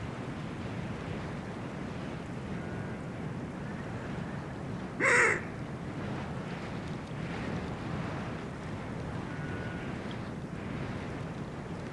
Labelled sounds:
Eurasian Wigeon (Mareca penelope)
- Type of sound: nocturnal flight call
- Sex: female
- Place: Ballyvoge, Cork, County Cork, Ireland
- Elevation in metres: 50
- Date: 2022-01-27 02:00